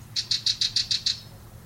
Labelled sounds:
Sardinian Warbler (Curruca melanocephala)
- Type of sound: call
- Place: Praia Dona Ana (near Lagos), Faro, Portugal
- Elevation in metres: 0
- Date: 2022-08-23 07:10